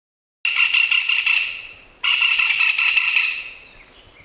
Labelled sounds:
Black-rumped Flameback (Dinopium benghalense)
- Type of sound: call, flight call
- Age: adult
- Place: Porora, India
- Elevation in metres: 50
- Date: 2023-04-24 16:43